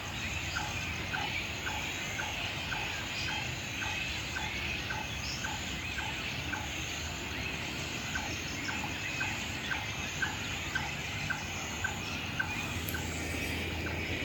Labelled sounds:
Large-tailed Nightjar (Caprimulgus macrurus)
- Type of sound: song
- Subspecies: schlegelii
- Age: adult
- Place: Charles Darwin University, Darwin Municipality, Northern Territory, Australia
- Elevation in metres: 10
- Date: 2021-04-19 06:09
- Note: pre-dawn song